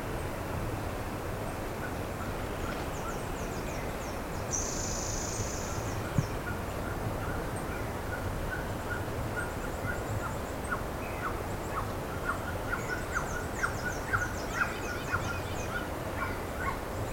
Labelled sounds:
Andean Guan (Penelope montagnii)
- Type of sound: call